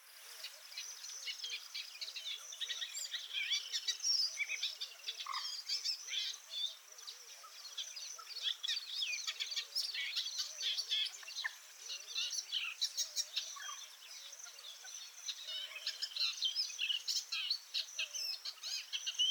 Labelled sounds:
Western Olivaceous Warbler (Iduna opaca)
- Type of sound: call, song
- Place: Réserve de faune de Ndiael, Saint-Louis, Senegal
- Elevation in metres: 0
- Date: 2019-11-03 07:30